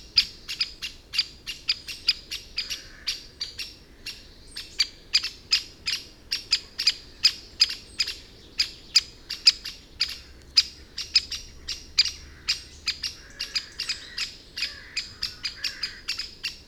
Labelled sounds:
Great Spotted Woodpecker (Dendrocopos major)